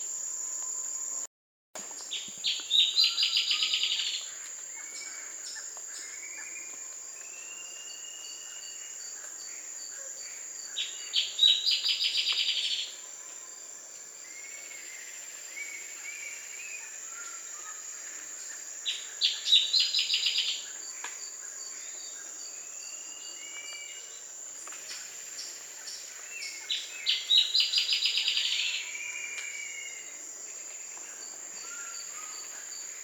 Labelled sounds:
Striated Antbird (Drymophila devillei)